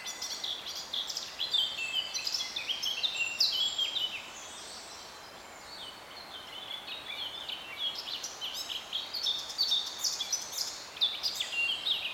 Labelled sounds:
Eurasian Blackcap (Sylvia atricapilla)
- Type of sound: song